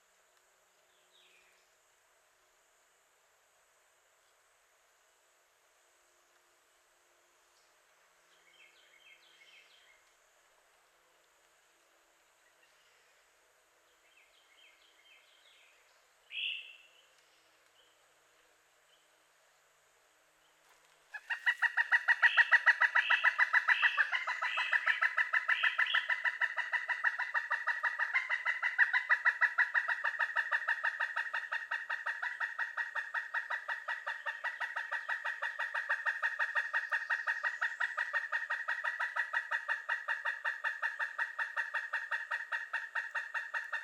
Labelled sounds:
Pileated Woodpecker (Dryocopus pileatus)
- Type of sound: call